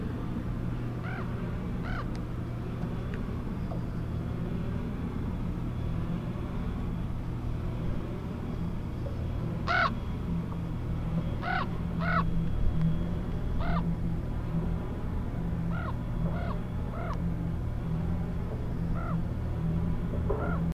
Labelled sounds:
Northern Raven (Corvus corax)
- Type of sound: call
- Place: Ethridge, Toole County, Montana, United States
- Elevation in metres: 1100
- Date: 2016-02-01 13:05